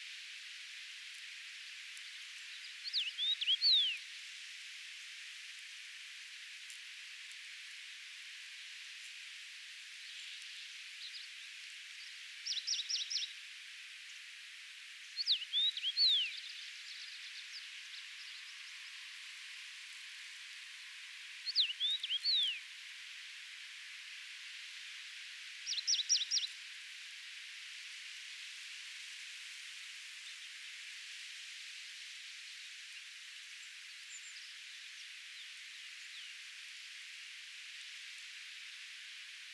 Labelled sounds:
Dusky Warbler (Phylloscopus fuscatus)
- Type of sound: song